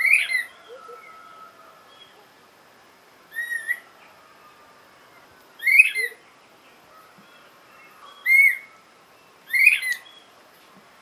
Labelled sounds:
Brown-crested Flycatcher (Myiarchus tyrannulus)
- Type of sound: song